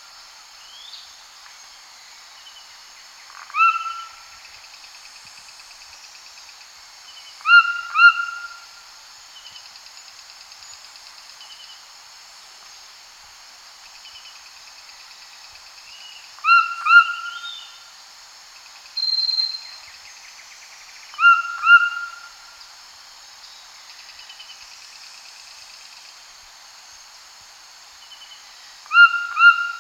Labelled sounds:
White-throated Toucan (Ramphastos tucanus)